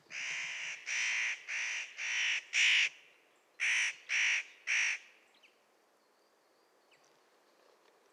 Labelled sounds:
Spotted Nutcracker (Nucifraga caryocatactes)
- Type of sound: call
- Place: Grande-Rivière Château, Jura, Bourgogne-Franche-Comté, France
- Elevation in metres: 1100
- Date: 2021-04-05 07:00